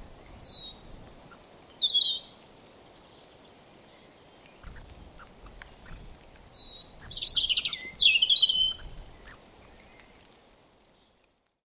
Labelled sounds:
European Robin (Erithacus rubecula)
- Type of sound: song